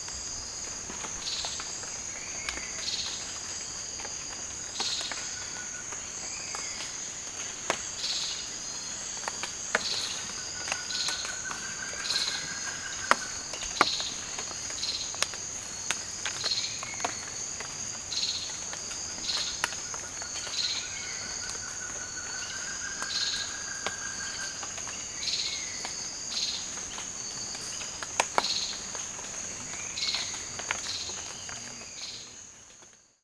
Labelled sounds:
Ferruginous-backed Antbird (Myrmoderus ferrugineus)
- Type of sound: call